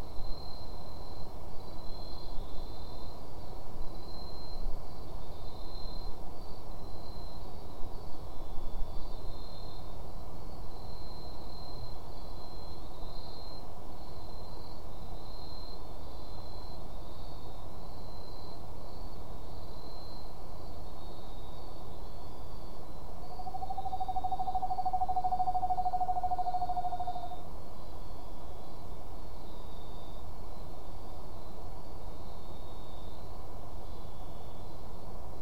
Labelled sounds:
Foothill Screech Owl (Megascops roraimae)